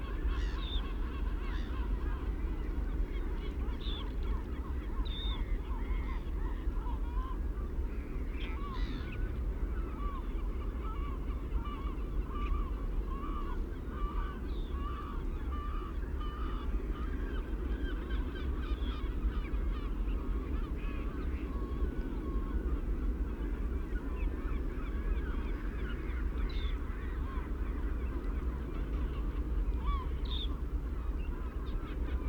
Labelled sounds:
Black-headed Gull (Chroicocephalus ridibundus)